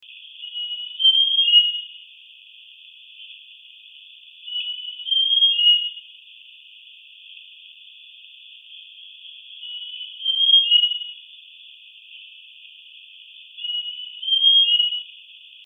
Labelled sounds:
Slaty-backed Nightingale-Thrush (Catharus fuscater)
- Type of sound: song
- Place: Cerro Chucanti, Darien Province, Panama
- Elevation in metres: 1000
- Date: 2005-06-16